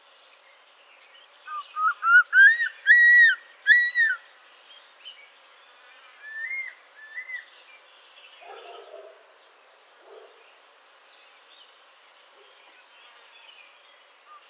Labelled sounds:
Crested Serpent Eagle (Spilornis cheela)
- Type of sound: flight call
- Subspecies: ricketti
- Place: Pak Sha O, Sai Kung District, New Territories, Hong Kong, China
- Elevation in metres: 70
- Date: 2021-03-01 15:00
- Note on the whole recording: Four birds soaring over wooded valley. Normalised, 8dB NR, 24dB HP 700Hz